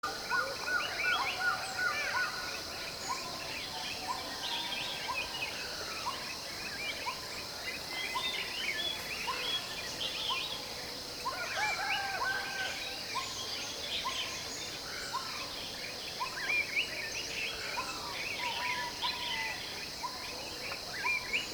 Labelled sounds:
Coppersmith Barbet (Psilopogon haemacephalus)
- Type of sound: song
- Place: Tatkon, Yamethin, Naypyidaw Union Territory, Myanmar
- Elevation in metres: 700
- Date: 2015-10-20 08:00